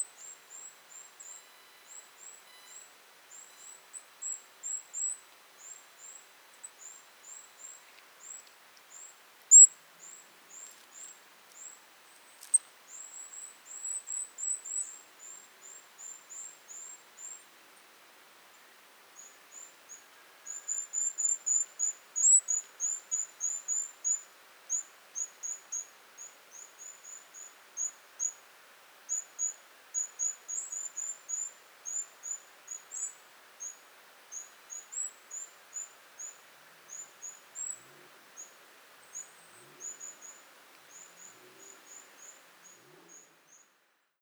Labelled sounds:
Goldcrest (Regulus regulus)
- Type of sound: call